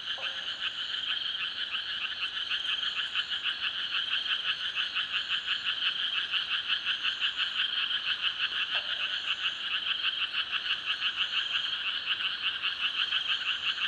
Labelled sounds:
Broad-palmed Frog (Litoria latopalmata)
- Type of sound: advertisement call